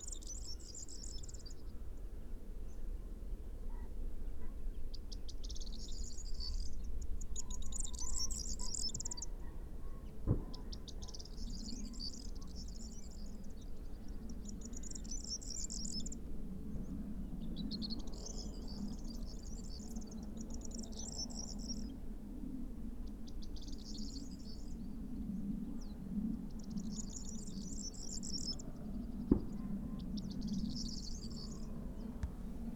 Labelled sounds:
Corn Bunting (Emberiza calandra)
- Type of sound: song